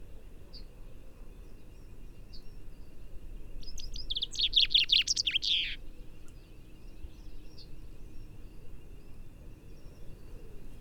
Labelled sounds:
Common Chaffinch (Fringilla coelebs)
- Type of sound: song
- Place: Ryedale District (near Helperthorpe), North Yorkshire, England, United Kingdom
- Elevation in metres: 80
- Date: 2018-03-04 06:14
- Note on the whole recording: Chaffinch song ... not filtered ... parabolic ... alarm going off